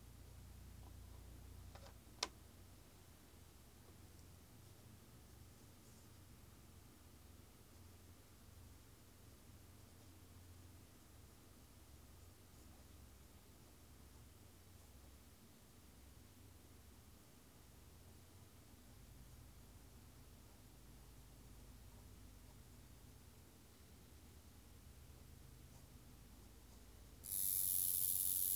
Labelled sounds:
Roesel’s Bush-cricket (Roeseliana roeselii)
- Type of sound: calling song